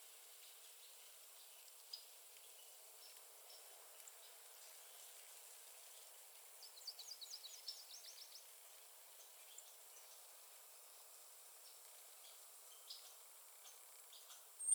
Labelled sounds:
Cape May Warbler (Setophaga tigrina)
- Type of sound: song